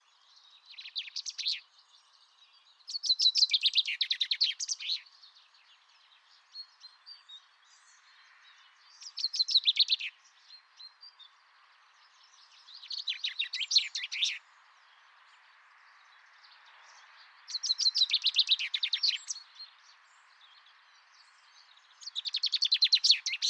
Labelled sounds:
Common Chaffinch (Fringilla coelebs)
- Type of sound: song
- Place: Plélan-le-Grand, Ille-et-Vilaine, Bretagne, France
- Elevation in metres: 140
- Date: 2021-02-21 11:56
- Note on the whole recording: Tascam DR05 and Dodotronic parabole